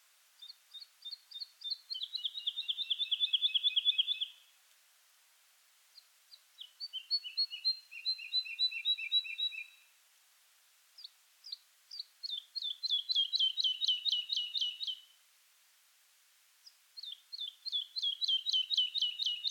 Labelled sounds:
Woodlark (Lullula arborea)
- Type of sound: song